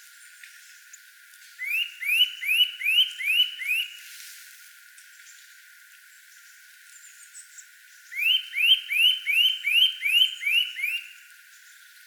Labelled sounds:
Eurasian Nuthatch (Sitta europaea)
- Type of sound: song